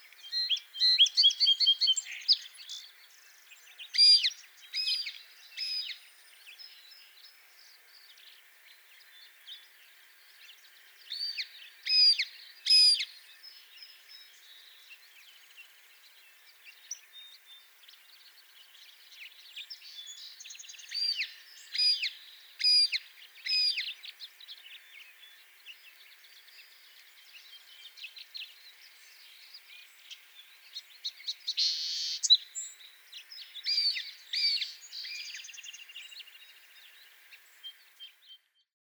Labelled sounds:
Northern Harrier (Circus hudsonius)
- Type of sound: call